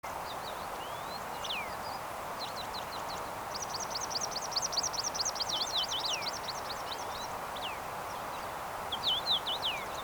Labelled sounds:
Buff-bellied Pipit (Anthus rubescens)
- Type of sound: song
- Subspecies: japonicus
- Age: adult
- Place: Momskiy Natsional'nyy Ulus, Sakha Republic, Russian Federation
- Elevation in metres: 1200
- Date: 2021-06-28 07:00